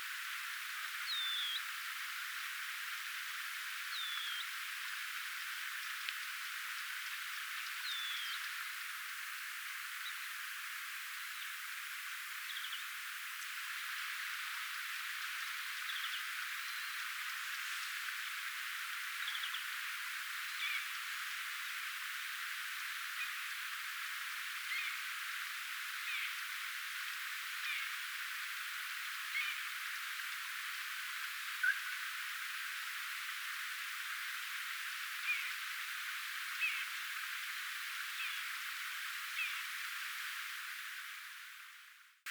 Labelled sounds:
Band-winged Nightjar (Systellura longirostris)
- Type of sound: call